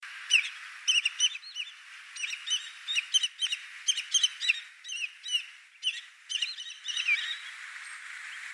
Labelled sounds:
Common Redshank (Tringa totanus)
- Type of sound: alarm call, call
- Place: Akamine Station (near Tomigusuku), Okinawa, Japan
- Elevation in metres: 0
- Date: 2014-08-31 10:00
- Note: Two birds calling while flying and landing in small pond